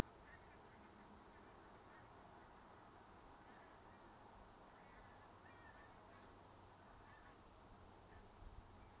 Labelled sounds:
Barnacle Goose (Branta leucopsis)
- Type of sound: flight call
- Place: Grillstadfjæra, Trondheim, Trøndelag, Norway
- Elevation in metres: 10
- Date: 2024-04-01 15:40